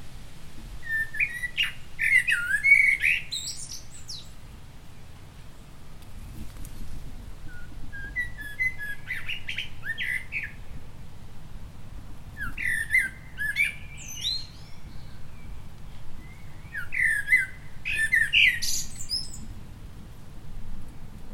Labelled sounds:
Common Blackbird (Turdus merula)
- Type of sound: song